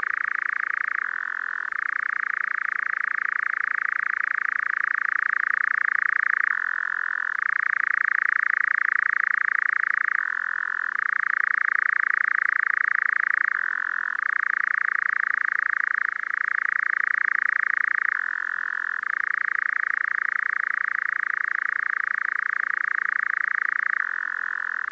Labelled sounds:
European Nightjar (Caprimulgus europaeus)
- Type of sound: song